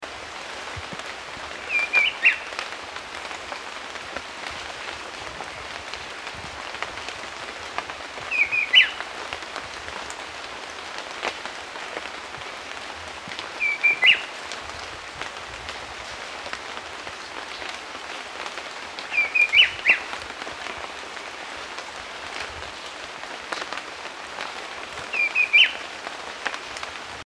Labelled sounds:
Wied's Tyrant-Manakin (Neopelma aurifrons)
- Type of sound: song
- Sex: male
- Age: adult
- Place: Reserva Biológica A. Ruschi, ES, Brazil
- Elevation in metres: 850
- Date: 2020-11-28 10:00